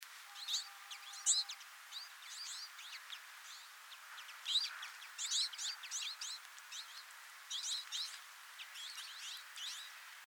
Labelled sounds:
Twite (Linaria flavirostris)
- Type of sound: call
- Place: Szczecin, Zachodniopomorskie, Poland
- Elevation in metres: 0
- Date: 2024-01-14 09:30